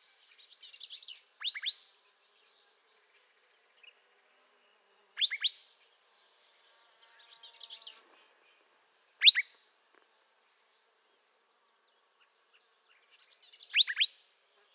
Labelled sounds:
Curve-billed Thrasher (Toxostoma curvirostre)
- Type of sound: call